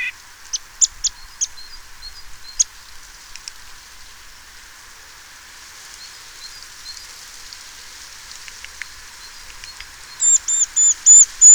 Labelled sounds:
Eurasian Nuthatch (Sitta europaea)
- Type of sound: song